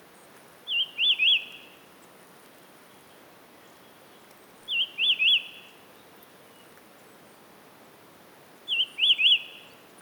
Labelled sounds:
White-whiskered Laughingthrush (Trochalopteron morrisonianum)
- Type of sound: song
- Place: Taiwan, Kaohsiung City
- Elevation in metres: 2700
- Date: 2020-04-14 12:17